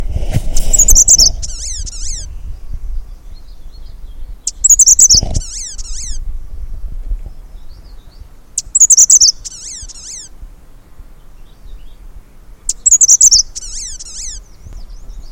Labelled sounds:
Grey-sided Bush Warbler (Cettia brunnifrons)
- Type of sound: song
- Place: Pelela pass, Bhutan
- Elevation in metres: 2400
- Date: 2015-06-08 16:00